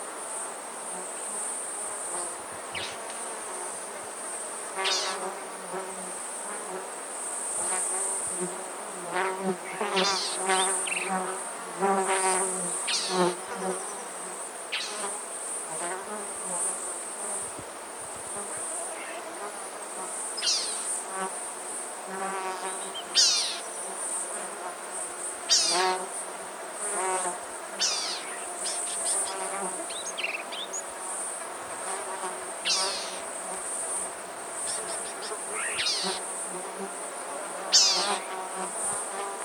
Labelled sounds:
Blue-grey Gnatcatcher (Polioptila caerulea)